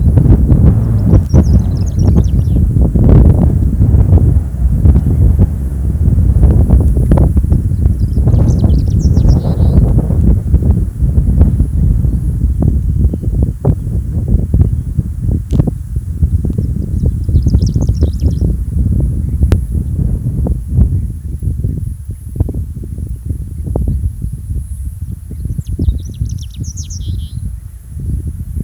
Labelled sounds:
Fawn-colored Lark (Calendulauda africanoides)
- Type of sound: song
- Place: Mookgophong/Modimolle, Bosveld, Limpopo, South Africa
- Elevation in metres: 1400
- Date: 2019-10-25 09:30